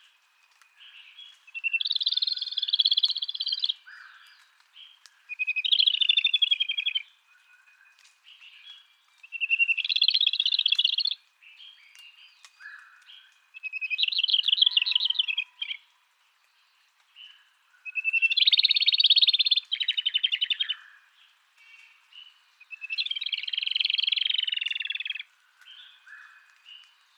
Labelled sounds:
Rufous-tailed Robin (Larvivora sibilans)
- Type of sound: song